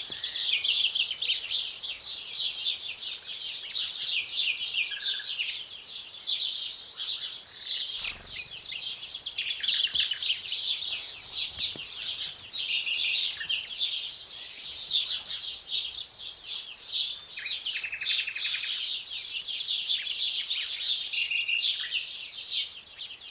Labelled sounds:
House Sparrow (Passer domesticus)